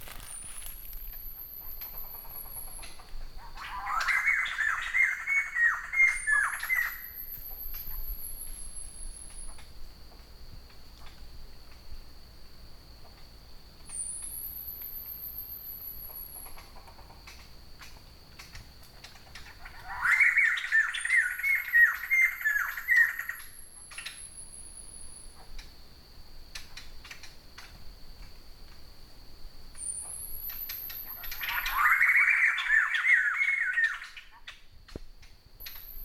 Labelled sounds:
Rufous-cheeked Laughingthrush (Garrulax castanotis)
- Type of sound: call
- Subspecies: castanotis
- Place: Hainan Sheng, China
- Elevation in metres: 850
- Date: 2018-12-22 18:00
- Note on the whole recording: they move in rather big flocks of up to 25 individuals, this flock might have had 15-20 individuals, note the clicking between the calls. The high pitched whistle call (e.g. at 0:14s) does not belong to the LTH. This is a squirrel!